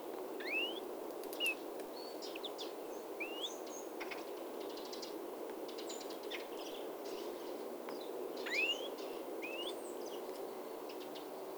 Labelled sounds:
European Greenfinch (Chloris chloris)
- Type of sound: call, song
- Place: Høsbjør, Ringsaker, County of Hedmark, Norway
- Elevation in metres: 150
- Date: 2022-10-30 14:04